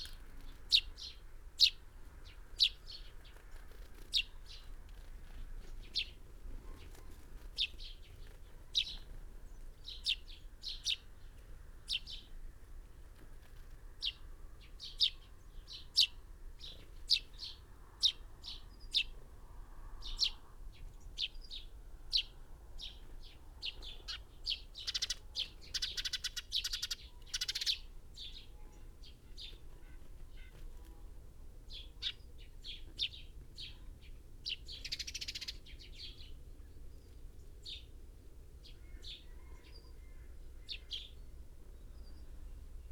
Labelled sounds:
Eurasian Tree Sparrow (Passer montanus)
- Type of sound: call